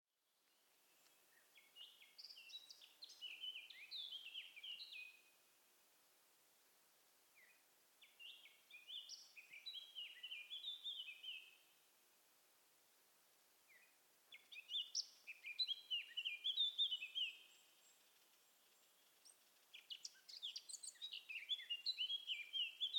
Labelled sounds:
Eurasian Blackcap (Sylvia atricapilla)
- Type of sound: song
- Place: Baix Camp (near Pratdip), Tarragona, Catalunya, Spain
- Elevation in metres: 440
- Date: 2021-06-09 08:30